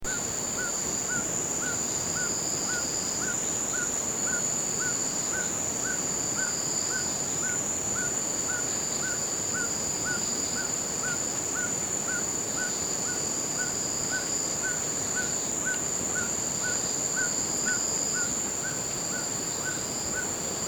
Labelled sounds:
Black Bushbird (Neoctantes niger)
- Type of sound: song
- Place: Manú Province, Madre de Dios, Peru
- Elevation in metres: 440
- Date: 2014-06-25 09:30
- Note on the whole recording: Calling from 3 m up in a dense vine/bamboo tangle